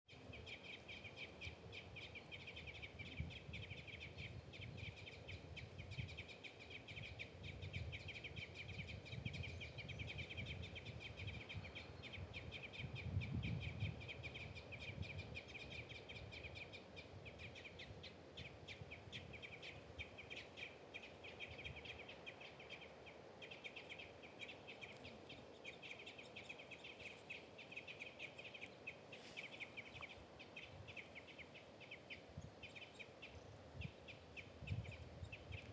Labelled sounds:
Red Crossbill (Loxia curvirostra)
- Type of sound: call, duet
- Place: San Giovanni in Fiore (CS) - Sila National Park, Italy
- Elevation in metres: 1580
- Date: 2023-11-15 09:59